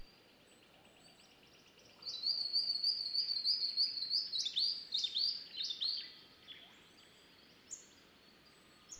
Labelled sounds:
Eastern Spinebill (Acanthorhynchus tenuirostris)
- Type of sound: song
- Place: Capertee Valley, NSW, Australia
- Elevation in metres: 400
- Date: 2013-08-31 11:00